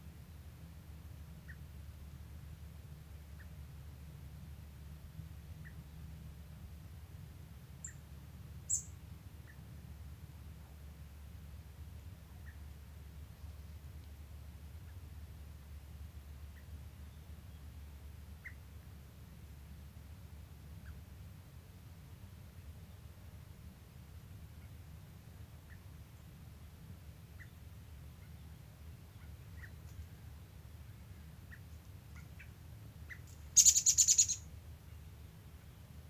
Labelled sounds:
Song Thrush (Turdus philomelos)
- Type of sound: alarm call